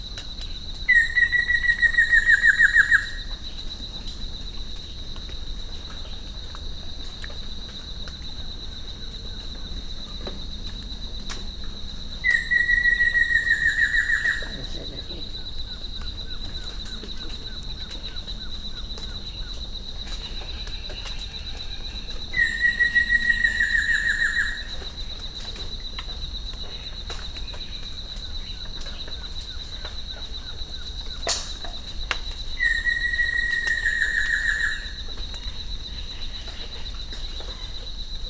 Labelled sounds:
Mayan Antthrush (Formicarius moniliger)
- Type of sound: song
- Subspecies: umbrosus
- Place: Tenabo Municipality, Campeche, Mexico
- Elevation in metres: 10
- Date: 2018-08-25 08:00